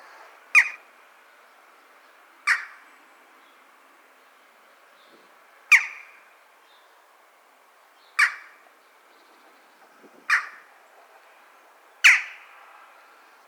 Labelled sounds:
Western Jackdaw (Coloeus monedula)
- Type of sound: call
- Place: Schleswig-Holstein (near Schwabstedt), Schleswig-Holstein, Germany
- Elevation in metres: 10
- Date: 2017-02-04 09:00
- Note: calls of a single bird